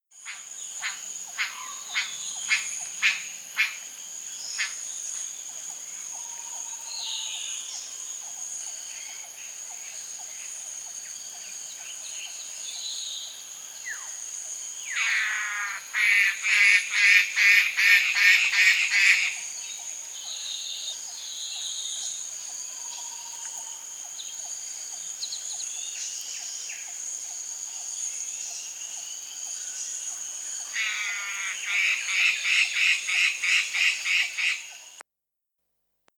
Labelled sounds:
Black-and-red Broadbill (Cymbirhynchus macrorhynchos)
- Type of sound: call, song
- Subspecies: malaccensis
- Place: Taman Negara National Park, Malaysia
- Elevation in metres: 110
- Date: 1988-03-05 09:00